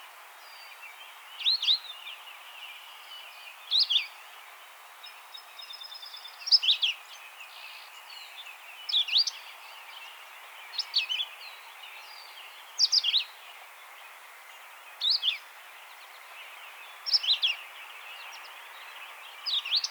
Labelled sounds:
Philadelphia Vireo (Vireo philadelphicus)
- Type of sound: song